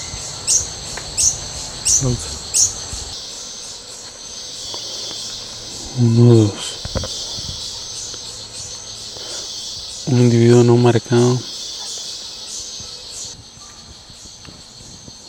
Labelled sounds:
Long-billed Hermit (Phaethornis longirostris)
- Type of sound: song